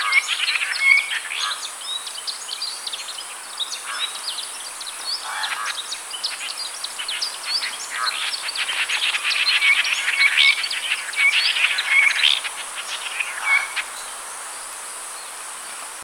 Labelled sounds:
Cape Batis (Batis capensis)
- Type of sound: call